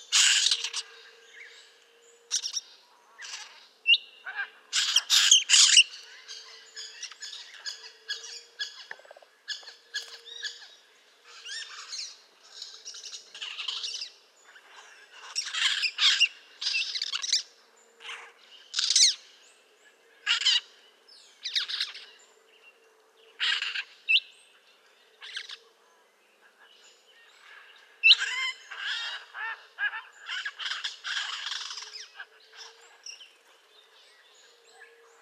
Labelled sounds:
Mexican Cacique (Cassiculus melanicterus)
- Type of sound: call